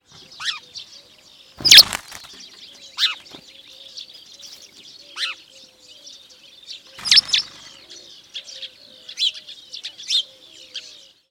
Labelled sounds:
House Sparrow (Passer domesticus)
- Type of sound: call, flight call, wing beats
- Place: Marais de Remoules (Camargue), Arles, Bouches-du-Rhone, France
- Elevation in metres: 0
- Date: 2020-06-01 07:00
- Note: on the micro